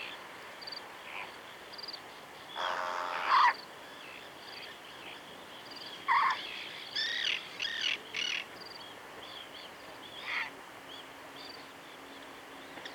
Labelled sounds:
Temminck's Stint (Calidris temminckii)
- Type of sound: flight call